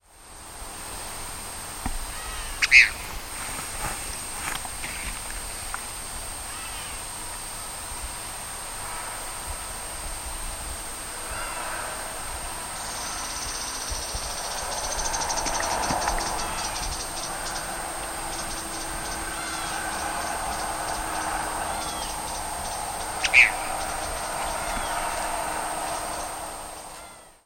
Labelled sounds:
Cassin's Kingbird (Tyrannus vociferans)
- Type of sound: call
- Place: Nentón, Huehuetenango, Guatemala
- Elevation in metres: 1200
- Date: 2016-12-13 07:00